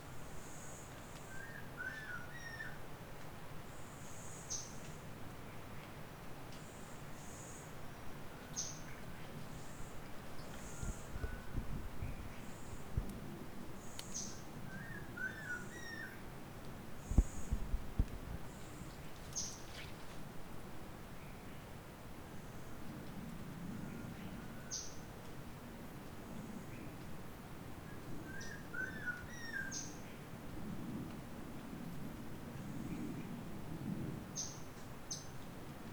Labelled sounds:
Chestnut-crowned Antpitta (Grallaria ruficapilla)
- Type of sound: song
- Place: Ibague, Tolima, Colombia
- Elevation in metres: 2300
- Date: 2023-03-15 12:30